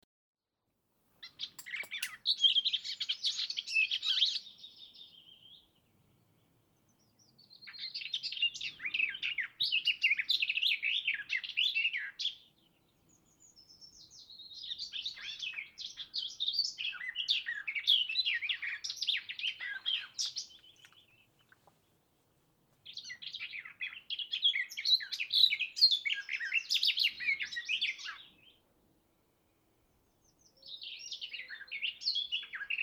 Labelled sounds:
Garden Warbler (Sylvia borin)
- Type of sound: song
- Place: Høsbjør, Ringsaker, County of Hedmark, Norway
- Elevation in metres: 150
- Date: 2017-05-31 09:45